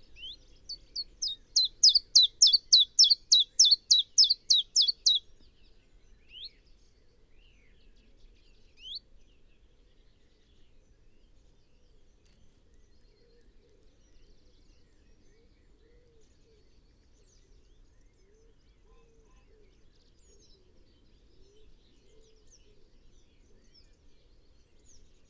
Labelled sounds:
Common Chiffchaff (Phylloscopus collybita)
- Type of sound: call